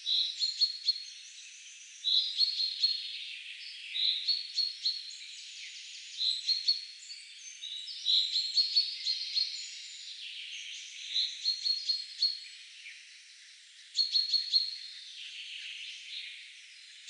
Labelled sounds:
Common Chaffinch (Fringilla coelebs)